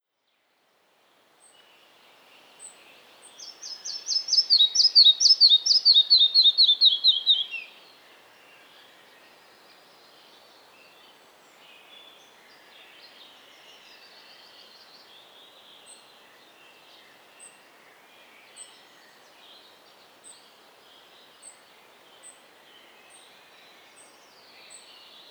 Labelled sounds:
Red-breasted Flycatcher (Ficedula parva)
- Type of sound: song
- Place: Aesoo, Tori Parish, Pärnu County, Estonia
- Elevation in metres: 40
- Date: 2022-05-23 05:30